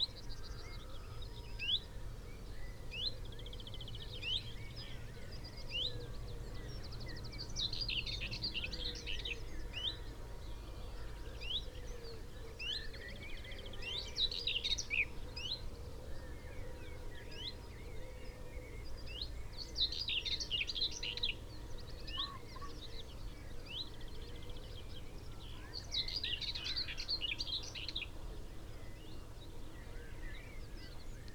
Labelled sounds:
Common Chiffchaff (Phylloscopus collybita)
- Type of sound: call